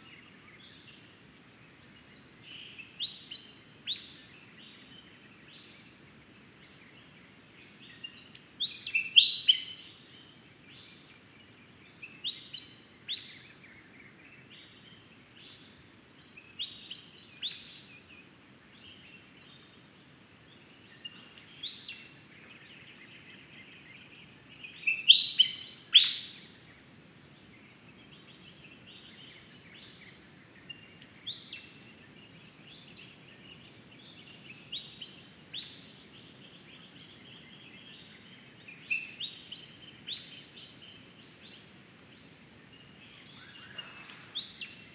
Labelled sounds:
Willie Wagtail (Rhipidura leucophrys)